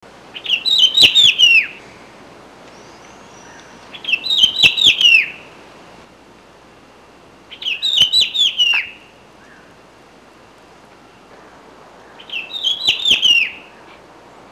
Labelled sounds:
Rufous-browed Peppershrike (Cyclarhis gujanensis)
- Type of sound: song
- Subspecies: contrerasi
- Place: Huiquilla (ACP) - Amazonas, Peru
- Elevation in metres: 2500